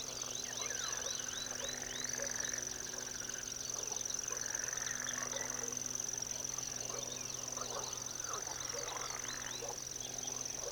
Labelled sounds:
Common Grasshopper Warbler (Locustella naevia)
- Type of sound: song